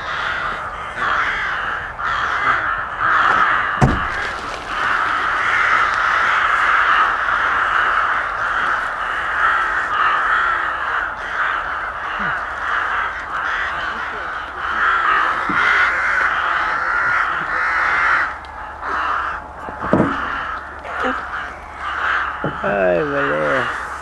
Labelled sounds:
Rook (Corvus frugilegus)
- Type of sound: call